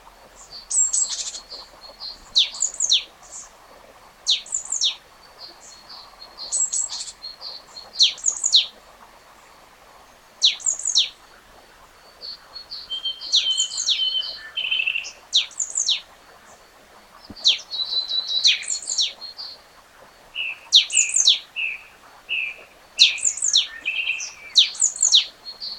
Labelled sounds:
Great Tit (Parus major)
- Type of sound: call